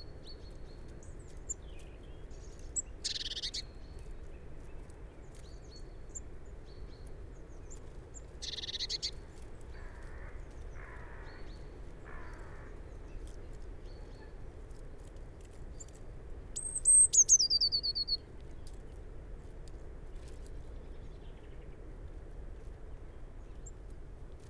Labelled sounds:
Eurasian Blue Tit (Cyanistes caeruleus)
- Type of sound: call